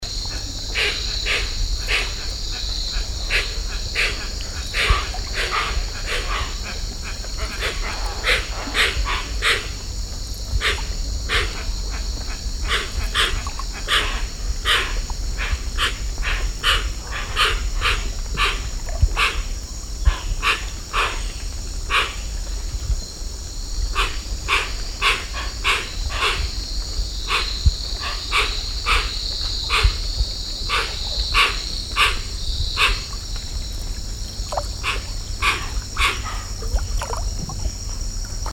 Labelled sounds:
Hoatzin (Opisthocomus hoazin)
- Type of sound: call
- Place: Sucumbíos: 'La Selva Jungle Lodge', n bank Río Napo, Ecuador
- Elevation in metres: 230
- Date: 2003-11-20 17:25
- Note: Pair. Lake in humid forest